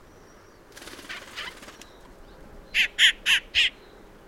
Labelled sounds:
Red-fronted Rosefinch (Carpodacus puniceus)
- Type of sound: call
- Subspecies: longirostris
- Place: Hainan Zangzuzizhizhou, Qinghai Sheng, China
- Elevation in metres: 3500
- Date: 2016-06-14 11:30
- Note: pair together, only one bird calling, same as XC327910